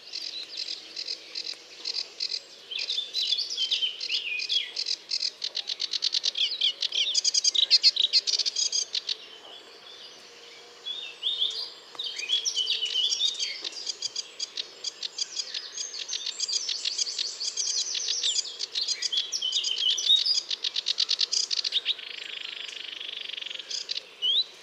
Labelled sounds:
Sedge Warbler (Acrocephalus schoenobaenus)
- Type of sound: song